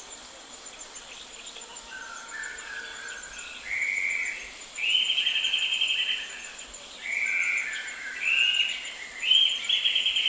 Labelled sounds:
White-breasted Mesite (Mesitornis variegatus)
- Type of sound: song